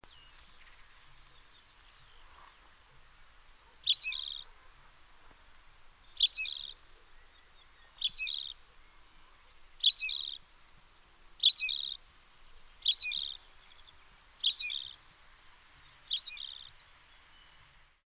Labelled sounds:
Tawny Pipit (Anthus campestris)
- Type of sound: flight call, song
- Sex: male
- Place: Gmina Różan (near Różan), makowski, mazowieckie, Poland
- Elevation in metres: 110
- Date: 2014-06-08 17:00
- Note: From the start of the bird to the landing probably near the nest